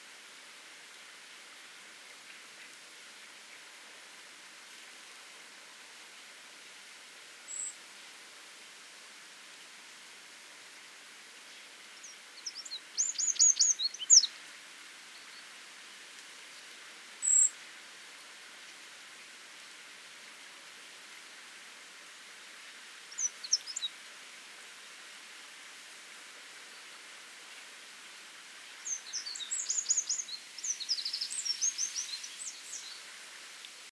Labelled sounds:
Eurasian Wren (Troglodytes troglodytes)
- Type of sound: song